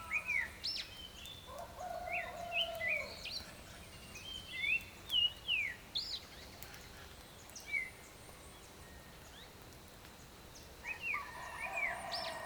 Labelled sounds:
Great Thrush (Turdus fuscater)
- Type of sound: song